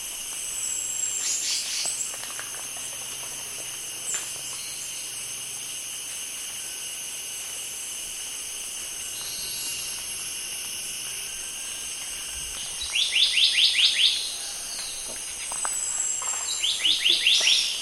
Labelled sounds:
Black-naped Monarch (Hypothymis azurea)
- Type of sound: song
- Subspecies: prophata
- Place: Taman Negara, Sungai Relau, Merapoh, Pahang, Malaysia
- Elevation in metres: 180
- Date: 2013-09-07 08:00